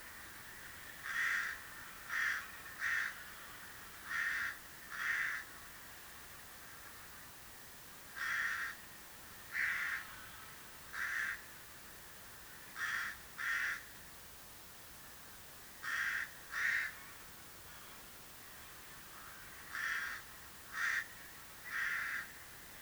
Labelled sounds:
Rook (Corvus frugilegus)
- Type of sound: call, flight call
- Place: Suedsee, Laupheim, Biberach, Tübingen, Baden-Württemberg, Germany
- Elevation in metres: 500
- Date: 2023-10-17 08:08